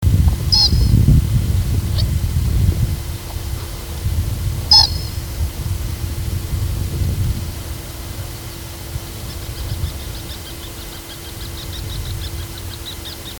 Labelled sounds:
Least Grebe (Tachybaptus dominicus)
- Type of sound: call
- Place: Ecuador La Perla, 2km S La Concordia, Pichincha, Ecuador
- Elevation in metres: 400
- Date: 2000-09-06 11:00